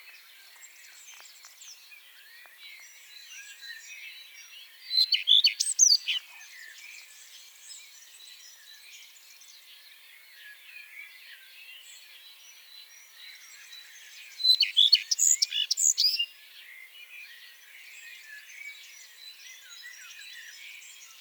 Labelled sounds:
Common Redstart (Phoenicurus phoenicurus)
- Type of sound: song